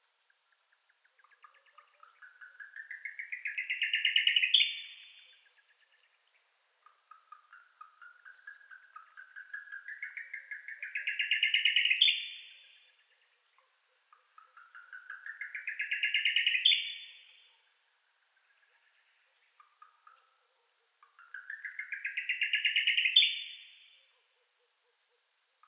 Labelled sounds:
Buff-collared Nightjar (Antrostomus ridgwayi)
- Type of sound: song